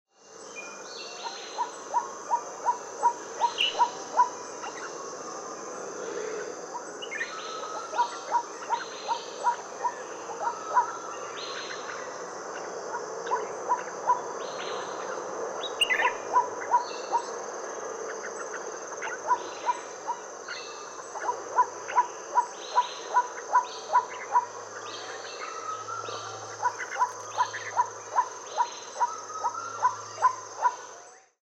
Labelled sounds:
White-breasted Waterhen (Amaurornis phoenicurus)
- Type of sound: call
- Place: Road to Chidya Tapu, South Andaman County, Andaman and Nicobar Islands, India
- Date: 2017-04-25 6:00